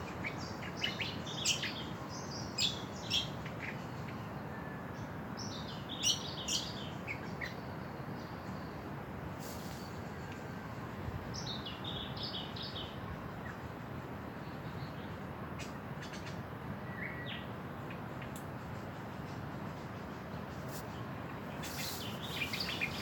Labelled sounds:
Brown Honeyeater (Lichmera indistincta)
- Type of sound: song